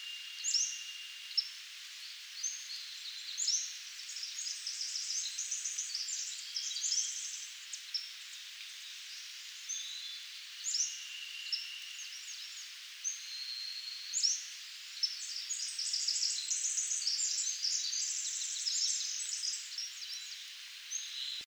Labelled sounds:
Pacific-slope Flycatcher (Empidonax difficilis)
- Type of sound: song